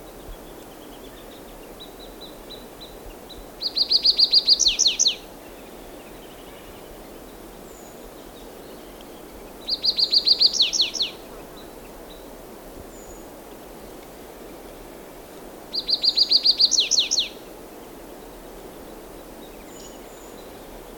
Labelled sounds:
Dark-eyed Junco (Junco hyemalis)
- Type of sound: song